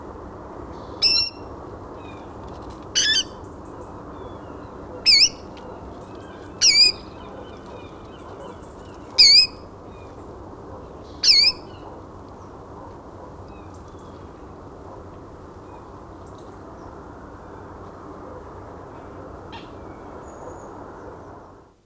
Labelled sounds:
Water Rail (Rallus aquaticus)
- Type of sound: call
- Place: Fairburn Ings, North Yorkshire, England, United Kingdom
- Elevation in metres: 10
- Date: 1995-12-24